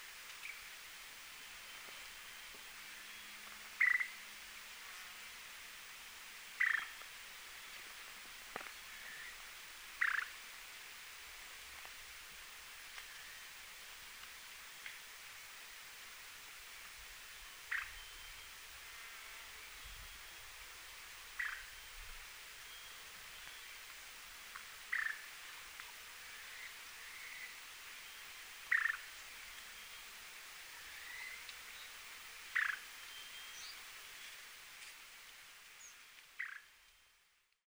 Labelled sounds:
Highland Elaenia (Elaenia obscura)
- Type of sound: call